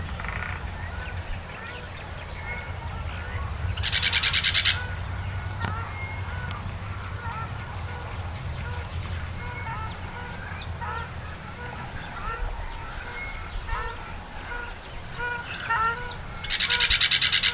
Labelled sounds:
Cardinal Woodpecker (Dendropicos fuscescens)
- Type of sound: call, drumming
- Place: Biddulphsberg, Senekal, Free State, South Africa
- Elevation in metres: 1600
- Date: 2018-09-20 08:30